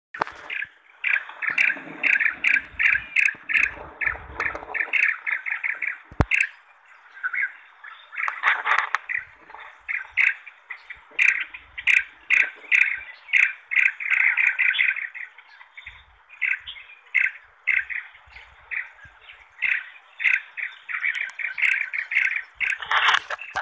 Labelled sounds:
Little Rush Warbler (Bradypterus baboecala)
- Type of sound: song
- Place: kwakilusu, oloitoktok, Kenya
- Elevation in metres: 1400
- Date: 2018-02-06 10:01
- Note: two individuals responding to each other while displaying over the reedbeds